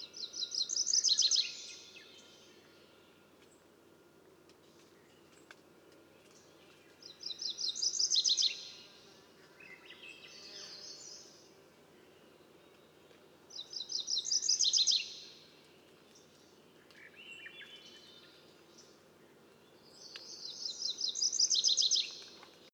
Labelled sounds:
MacGillivray's Warbler (Geothlypis tolmiei)
- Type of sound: song